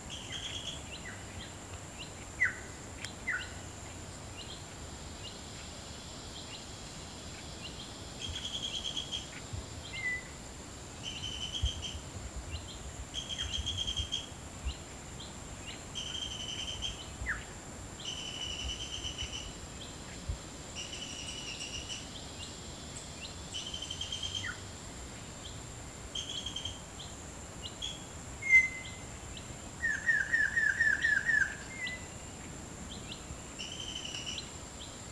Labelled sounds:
Scarlet-rumped Cacique (Cacicus microrhynchus)
- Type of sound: song